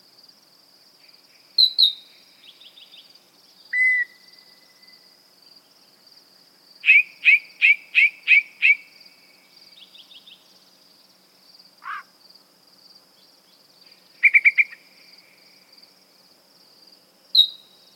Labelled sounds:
Yellow-breasted Chat (Icteria virens)
- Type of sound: song